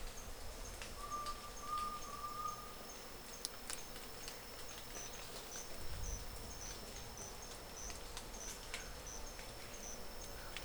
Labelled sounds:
Undulated Tinamou (Crypturellus undulatus)
- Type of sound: song